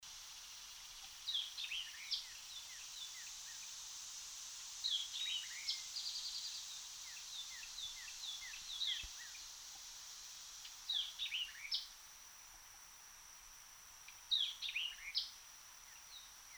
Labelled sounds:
White-eyed Vireo (Vireo griseus)
- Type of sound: song
- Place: Raven Run, Fayette County, Kentucky, United States
- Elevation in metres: 280
- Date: 2016-07-11 11:00
- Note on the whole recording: Editing: High-pass filter, cutoff frequency 1kHz Equipment: Olympus WS-822 digital recorder with Audio-technica ATR 6550 shotgun